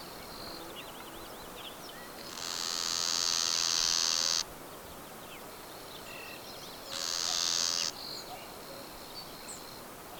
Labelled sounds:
Chinese Bush Warbler (Locustella tacsanowskia)
- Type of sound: song